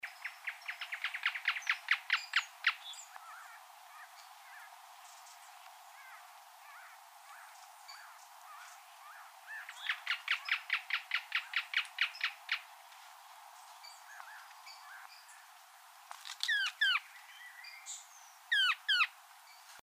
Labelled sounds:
Serra Antwren (Formicivora serrana)